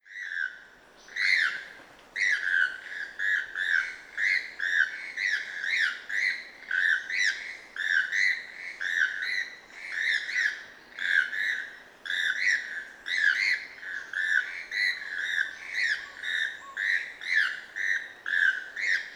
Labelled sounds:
Choco Toucan (Ramphastos brevis)
- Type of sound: song
- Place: Milpe, Pichincha, Ecuador
- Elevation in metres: 1200
- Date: 2015-02-20 08:30
- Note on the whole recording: A group in the canopy. Sennheiser ME66 + K6 + FEL 3.5 MX + Sony PCM-M10; lo-cut filter (1500Hz, 6dB) and fade in/fade out with Audacity